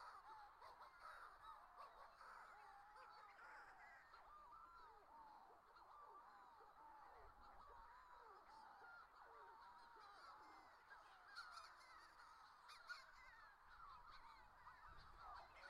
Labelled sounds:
Manx Shearwater (Puffinus puffinus)